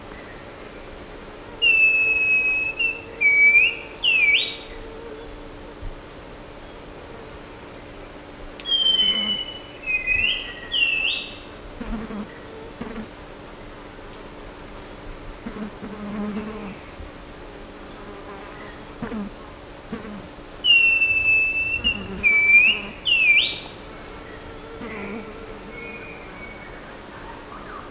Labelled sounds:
Brown-winged Schiffornis (Schiffornis turdina)
- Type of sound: song
- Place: Bolivia Noel Kempff Mercado National Park, Huanchaca Dos, Bolivia
- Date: 2002-12-12